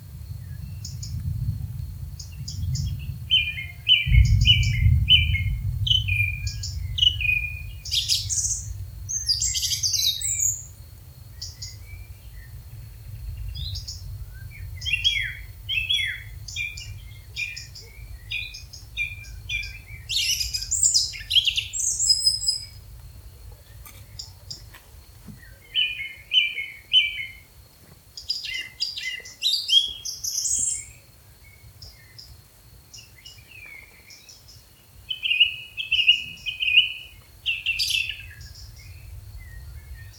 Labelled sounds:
Song Thrush (Turdus philomelos)
- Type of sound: song